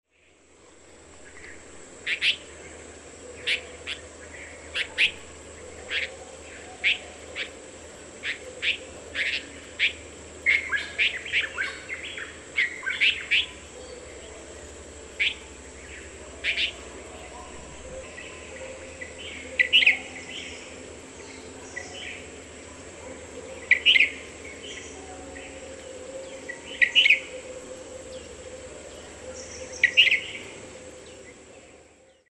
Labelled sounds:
Red-vented Bulbul (Pycnonotus cafer)
- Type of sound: call
- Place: Upolu, Vailima, Villa Vailima, Western Samoa
- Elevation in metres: 190
- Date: 2012-07-13 14:40
- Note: Single bird sitting on a fence